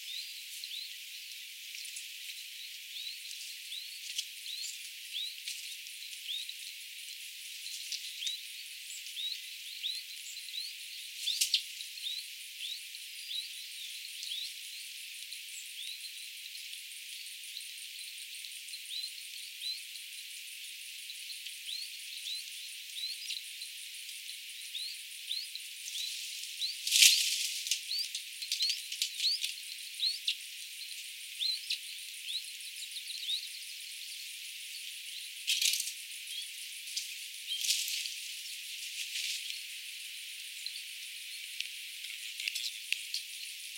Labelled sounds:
Sickle-winged Guan (Chamaepetes goudotii)
- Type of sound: alarm call